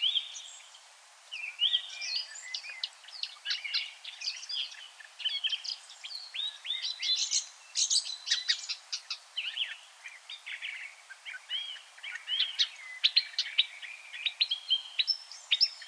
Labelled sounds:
Marsh Warbler (Acrocephalus palustris)
- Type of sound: song